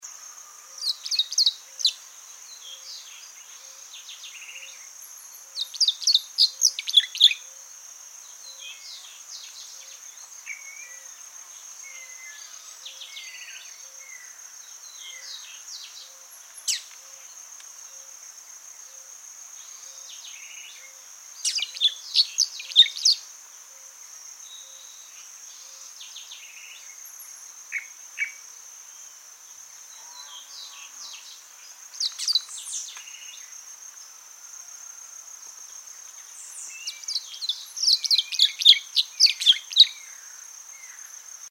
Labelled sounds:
Brown-chested Martin (Progne tapera)
- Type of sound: song
- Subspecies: fusca
- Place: Brazil Reserva Ecológica de Guapiaçu, RJ, Brazil
- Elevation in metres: 30
- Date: 2005-04-19 09:15